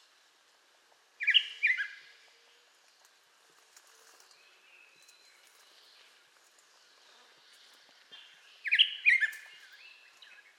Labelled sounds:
Yellow Grosbeak (Pheucticus chrysopeplus)
- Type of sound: song